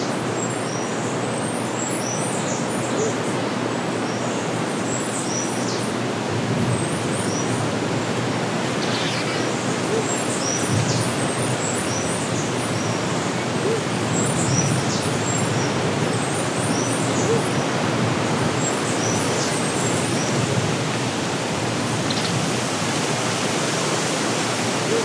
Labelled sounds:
Trinidad Motmot (Momotus bahamensis)
- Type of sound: song